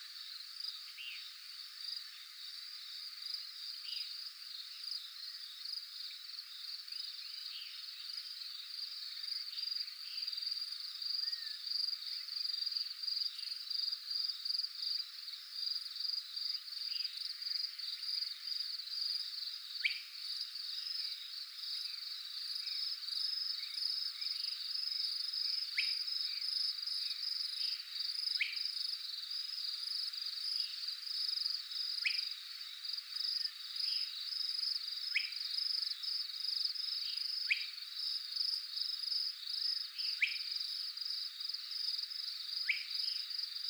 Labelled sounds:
Brown-crested Flycatcher (Myiarchus tyrannulus)
- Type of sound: call